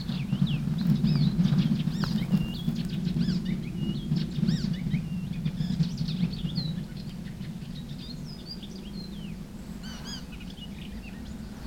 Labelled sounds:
Icterine Warbler (Hippolais icterina)
- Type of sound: song
- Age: adult
- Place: Ringsted, Ringsted Municipality, Region Zealand, Denmark
- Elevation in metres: 30
- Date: 2022-05-08 15:52